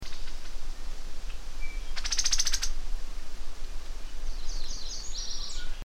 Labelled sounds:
Brown-headed Cowbird (Molothrus ater)
- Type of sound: call
- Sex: female
- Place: 3 km south of Fishing Lake, SK, Canada
- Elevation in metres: 3
- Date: 2013-06-04 19:45